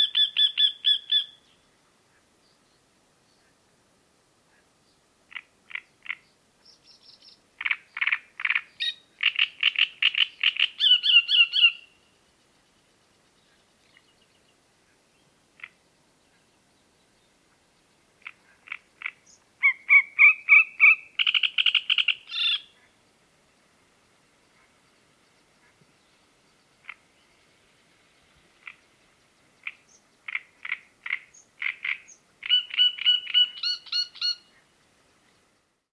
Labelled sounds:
Great Reed Warbler (Acrocephalus arundinaceus)
- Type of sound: song